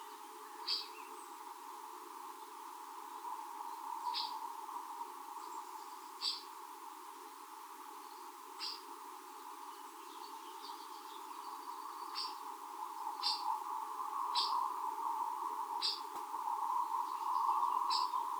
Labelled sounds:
Great Spotted Woodpecker (Dendrocopos major)
- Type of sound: alarm call
- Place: Bobingen / Schwettinger -in Bayern, Germany
- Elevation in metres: 516
- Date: 2018-07-09